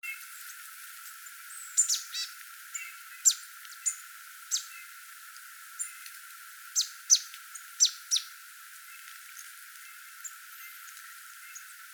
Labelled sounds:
Marsh Tit (Poecile palustris)
- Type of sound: call
- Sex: female, male
- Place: Cheboksary, gorod Cheboksary, Chuvashia, Russian Federation
- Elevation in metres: 150
- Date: 2014-03-27 15:30